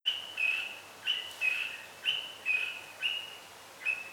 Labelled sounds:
Greater Honeyguide (Indicator indicator)
- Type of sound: call
- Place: Sopa Resort, Lake Naivasha, Nakuru County, Kenya
- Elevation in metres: 1900
- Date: 2022-08-29 14:20
- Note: Brief recording of bird calling from thorn tree in resort garden, about 10-15 metres high. Recording amplified and high pass filter applied using Audacity